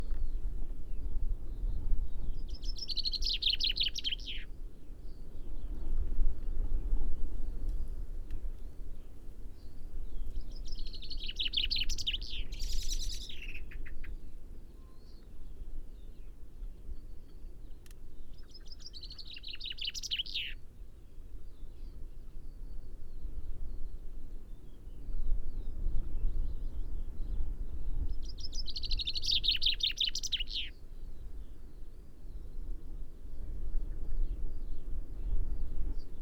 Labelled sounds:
Common Chaffinch (Fringilla coelebs)
- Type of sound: song
- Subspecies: coelebs
- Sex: male
- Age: adult
- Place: Ryedale District, (near West Lutton), North Yorkshire, England, United Kingdom
- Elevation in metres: 100
- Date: 2021-03-14 08:12